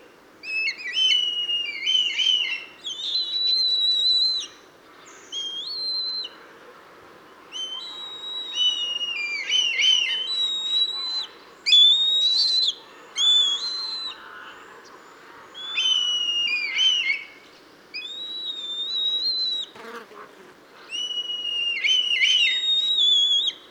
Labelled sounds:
Red Kite (Milvus milvus)
- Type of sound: begging call